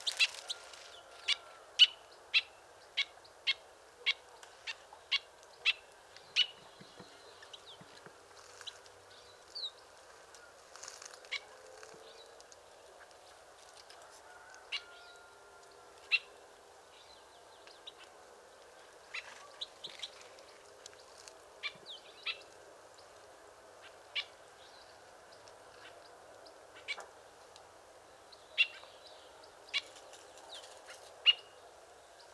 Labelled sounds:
Elegant Euphonia (Chlorophonia elegantissima)
- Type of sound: call